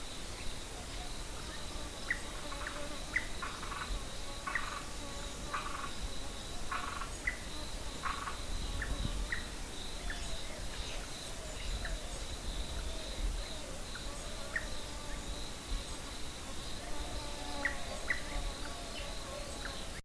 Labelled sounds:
Brown-crested Flycatcher (Myiarchus tyrannulus)